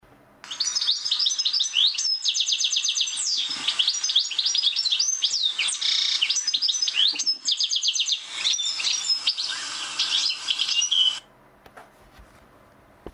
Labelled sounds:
European Goldfinch (Carduelis carduelis)
- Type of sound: song
- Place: Sierra de Gata (near Trevejo), Cáceres, Extremadura, Spain
- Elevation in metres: 700
- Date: 2021-05-21 19:30
- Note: Cantando en un Lilo (Syringa vulgaris) en el mismo pueblo de Trevejo